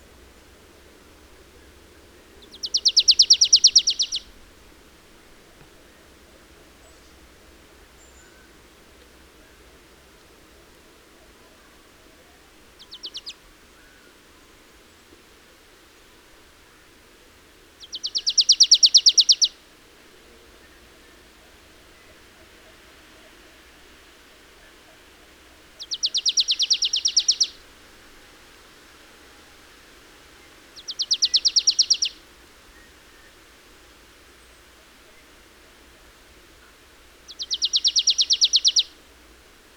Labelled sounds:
Marsh Tit (Poecile palustris)
- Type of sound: song